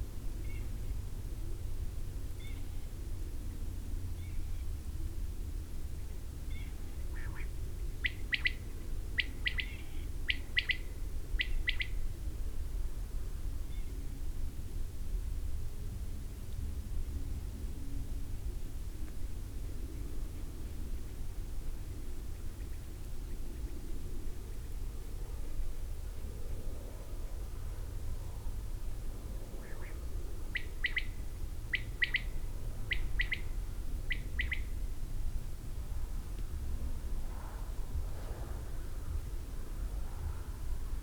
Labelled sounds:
Common Quail (Coturnix coturnix)
- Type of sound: song